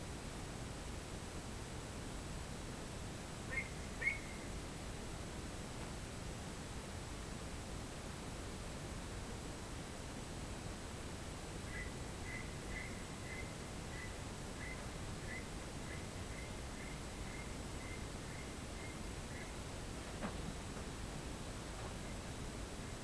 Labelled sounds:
Pied Avocet (Recurvirostra avosetta)
- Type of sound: call
- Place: Great Britain (near Over), Cambridgeshire, England, United Kingdom
- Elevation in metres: 10
- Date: 2020-04-08 02:30
- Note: Noc mig recording. Two close calls followed be a series of more distant calls as the bird flies away